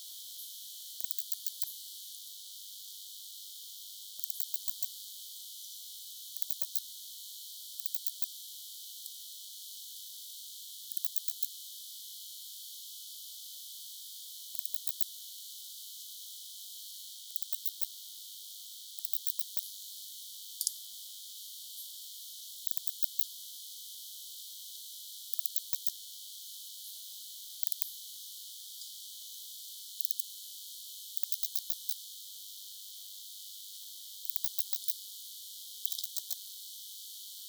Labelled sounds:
Dodecanese Bright Bush-cricket (Poecilimon deplanatus)
- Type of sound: calling song